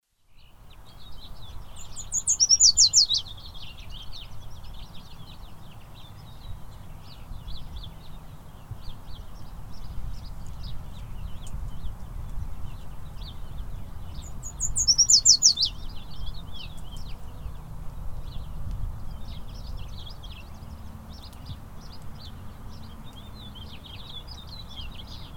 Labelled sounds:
American Yellow Warbler (Setophaga aestiva)
- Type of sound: song
- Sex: male
- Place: East Lawn Palms Cemetery, Tucson, Pima County, Arizona, United States
- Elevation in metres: 750
- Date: 2021-04-03 11:55